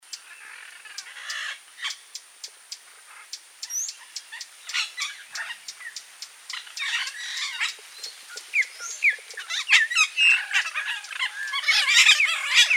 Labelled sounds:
Golden-collared Macaw (Primolius auricollis)
- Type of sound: call
- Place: Estancia El Cutal, Beni Dept, Bolivia
- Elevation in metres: 150
- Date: 2013-09-06 14:30
- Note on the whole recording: Conversational vocalizations from a pair (same as in XC148967) perched very close together, about 10m up in trees in ranch house compound